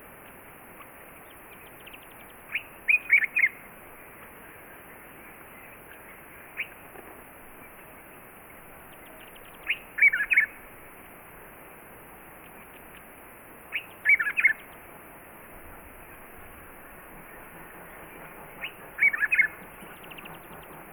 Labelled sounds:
Dark-capped Bulbul (Pycnonotus tricolor)